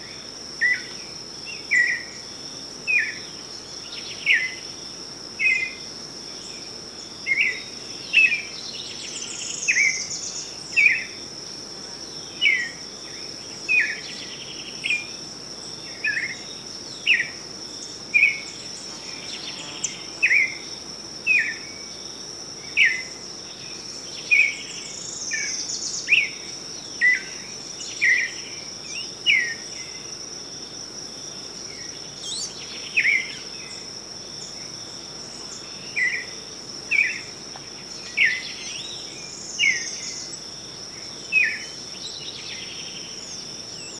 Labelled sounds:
Maranon Thrush (Turdus maranonicus)
- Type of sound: song